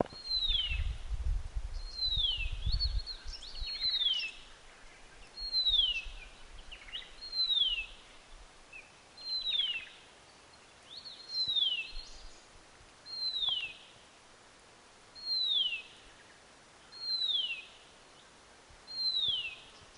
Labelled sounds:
Horsfield's Bronze Cuckoo (Chrysococcyx basalis)
- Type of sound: call
- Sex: male
- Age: adult
- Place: Welshmans Reef, Mount Alexander Shire, Victoria, Australia
- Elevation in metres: 280
- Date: 2021-09-27 12:30
- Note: Adult bird seen calling from an exposed dead branch, high in tree amongst regrowth eucalypt forest